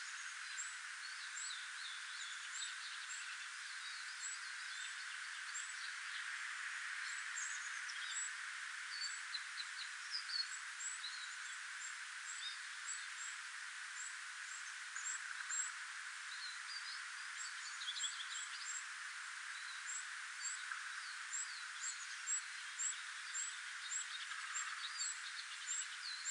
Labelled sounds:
Eurasian Siskin (Spinus spinus)